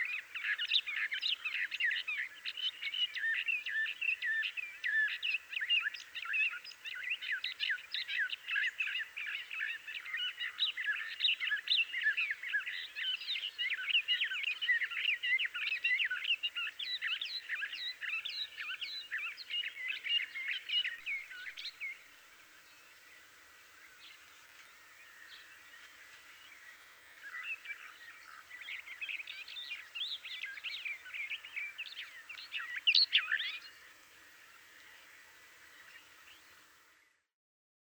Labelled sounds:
Bendire's Thrasher (Toxostoma bendirei)
- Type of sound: song